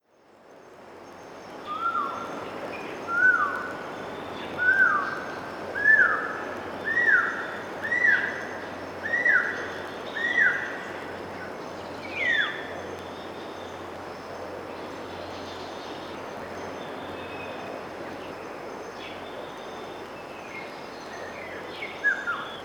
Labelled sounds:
Asian Koel (Eudynamys scolopaceus)
- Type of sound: call, song
- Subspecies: mindanensis
- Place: St. Paul's Subterranean national park, Palawan, Philippines
- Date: 1985-04-03 09:00